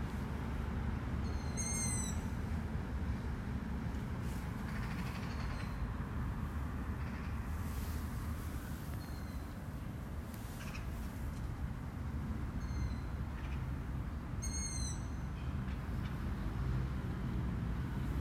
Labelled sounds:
Long-eared Owl (Asio otus)
- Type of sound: begging call